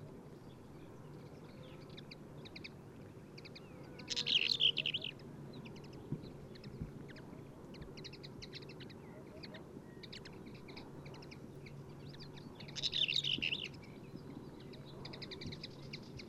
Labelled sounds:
Western Black-eared Wheatear (Oenanthe hispanica)
- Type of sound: song